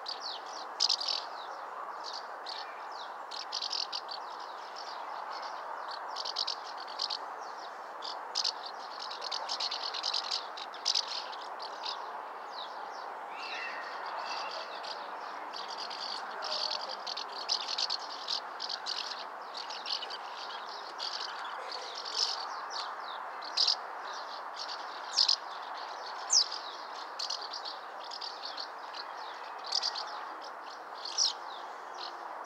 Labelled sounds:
Common House Martin (Delichon urbicum)
- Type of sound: flight call